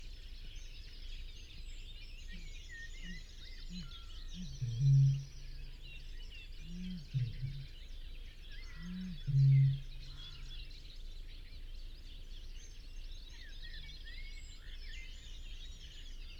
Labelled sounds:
Eurasian Bittern (Botaurus stellaris)
- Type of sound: song
- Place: Mendip District (near Westhay), Somerset, England, United Kingdom
- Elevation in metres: 0
- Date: 2017-05-13 05:26